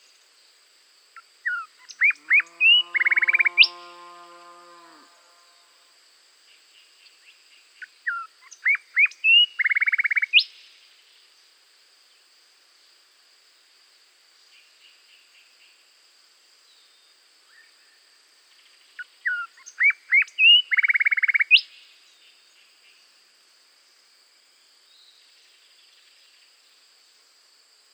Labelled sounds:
Sinaloa Wren (Thryophilus sinaloa)
- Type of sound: song